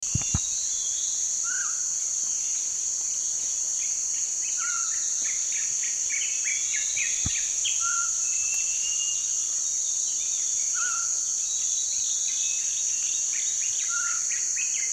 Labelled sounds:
Equatorial Akalat (Sheppardia aequatorialis)
- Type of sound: song
- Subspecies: aequatorialis
- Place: Kakamega National Park, Kakamega, Kenya
- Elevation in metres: 1600
- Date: 2020-03-01 08:00